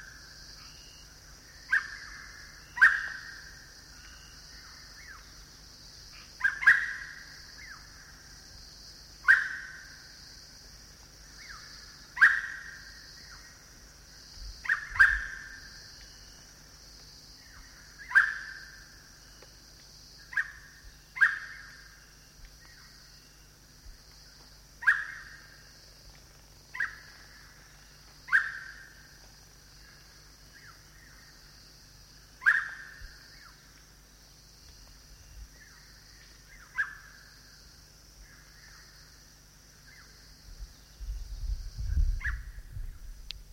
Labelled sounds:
Seram Friarbird (Philemon subcorniculatus)
- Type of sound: call